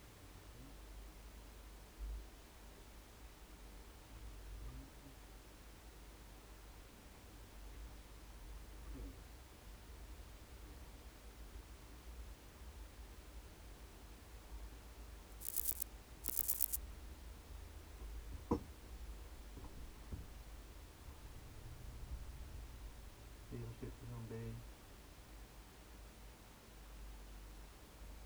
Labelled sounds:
Corsican Grasshopper (Chorthippus corsicus)
- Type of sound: calling song
- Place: Corsica, Col de Vergio, 28VII2006, France
- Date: 2006-08-26 11:56